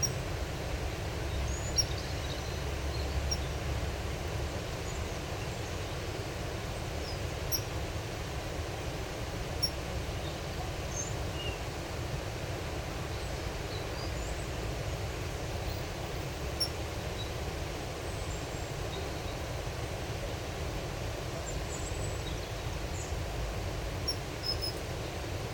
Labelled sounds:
Common Kingfisher (Alcedo atthis)